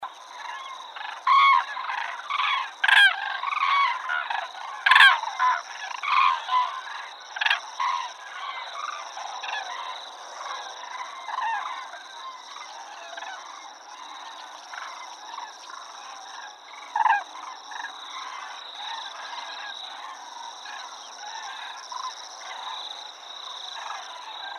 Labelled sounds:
Common Crane (Grus grus)
- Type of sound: call
- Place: Lake Cheleleka, Ethiopia
- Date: 2015-12-18 18:30
- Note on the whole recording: Birds at roost